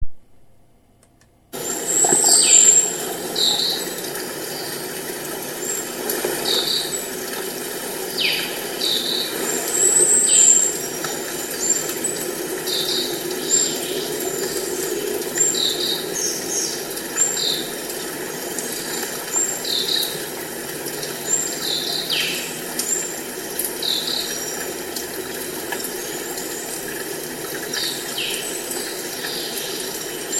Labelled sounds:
Little Pied Flycatcher (Ficedula westermanni)
- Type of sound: call
- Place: Mount Kinabalu, Sabah, Borneo, Malaysia
- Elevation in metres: 1600
- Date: 2009-07-01 07:01
- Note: Along roadside in park